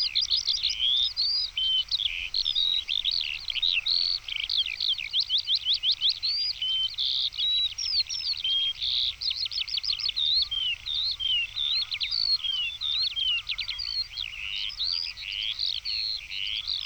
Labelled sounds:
Eurasian Skylark (Alauda arvensis)
- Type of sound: song